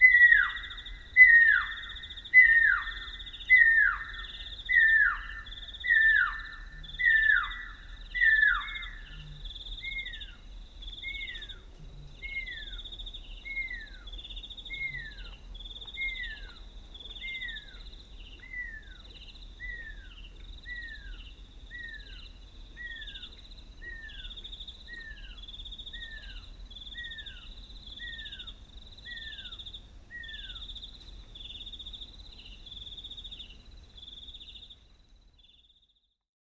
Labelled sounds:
Pearl-spotted Owlet (Glaucidium perlatum)
- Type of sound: song